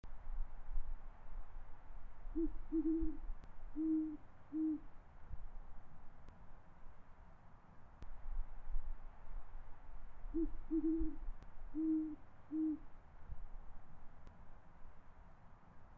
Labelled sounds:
Great Horned Owl (Bubo virginianus)
- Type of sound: call
- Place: Anderson Township (near Cincinnati), Hamilton County, Ohio, United States
- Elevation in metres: 260
- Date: 2019-01-11 19:30
- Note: Audacity was leveraged for noise learning / reduction; slight amplification (3 dB) applied. Audio was recorded with a Zoom H4N Pro